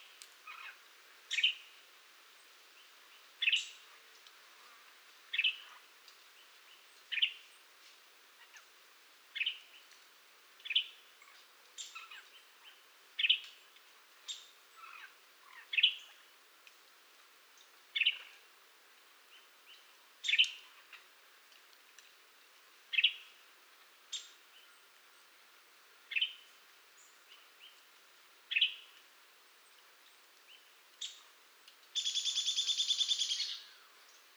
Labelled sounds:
Flame-colored Tanager (Piranga bidentata)
- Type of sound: call